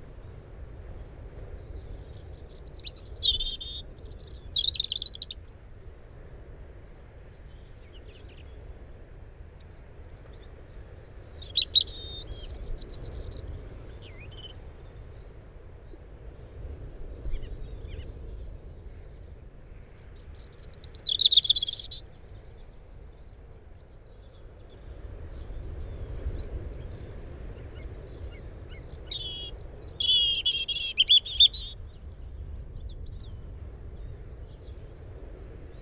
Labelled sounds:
European Robin (Erithacus rubecula)
- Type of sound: song